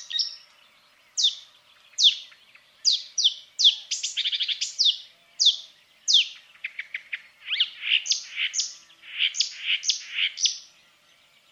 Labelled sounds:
Marsh Warbler (Acrocephalus palustris)
- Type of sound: song